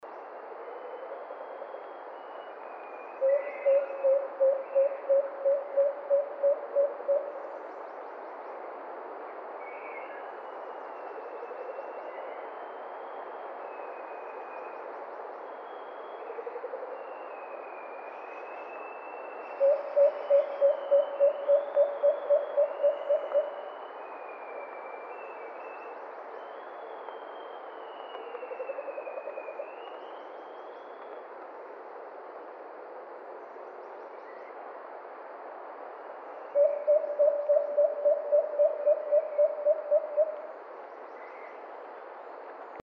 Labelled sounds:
Philippine Coucal (Centropus viridis)
- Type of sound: song
- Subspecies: viridis
- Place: Nug-As Forest, Alcoy, Cebu, Central Visayas, Philippines
- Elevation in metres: 750
- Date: 2020-03-04 07:21